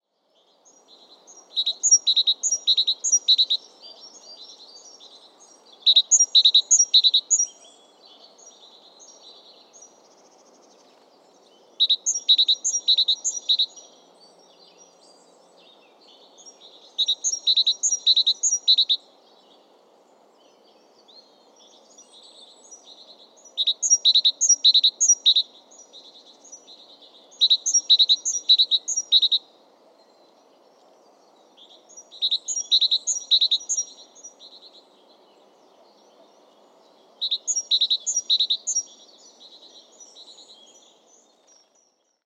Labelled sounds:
Great Tit (Parus major)
- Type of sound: song, Two males repeating the same song
- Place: Xinzo, Brión, A Coruña, Galicia, Spain
- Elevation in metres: 100
- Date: 2024-02-14 16:30